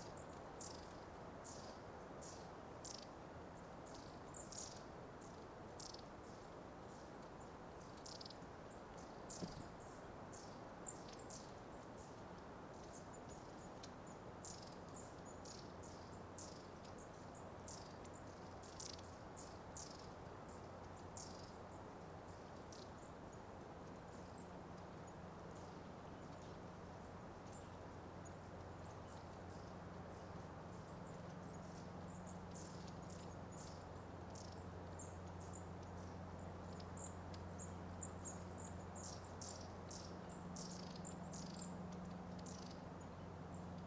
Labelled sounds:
Long-tailed Tit (Aegithalos caudatus)